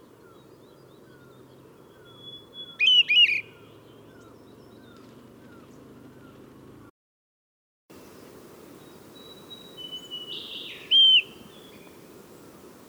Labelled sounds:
Grey-winged Blackbird (Turdus boulboul)
- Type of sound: song